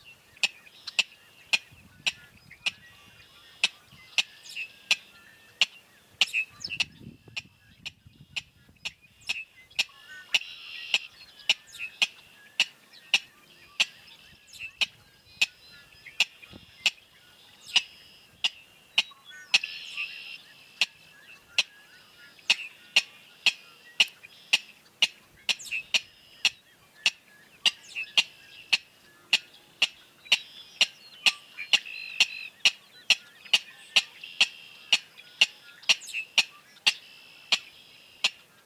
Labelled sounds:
King Rail (Rallus elegans)
- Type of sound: call